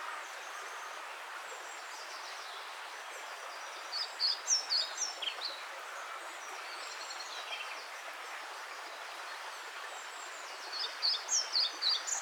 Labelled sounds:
European Pied Flycatcher (Ficedula hypoleuca)
- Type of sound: song